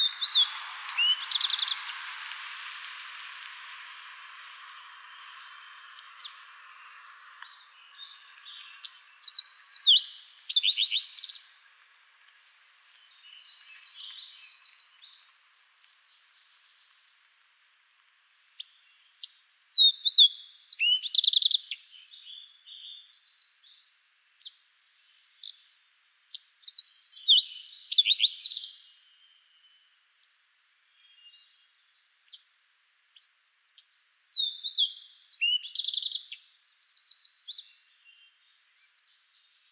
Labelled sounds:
Sooty Fox Sparrow (Passerella unalaschcensis)
- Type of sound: song